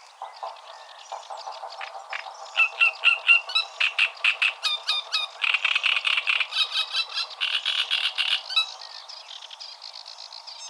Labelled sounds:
Great Reed Warbler (Acrocephalus arundinaceus)
- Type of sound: song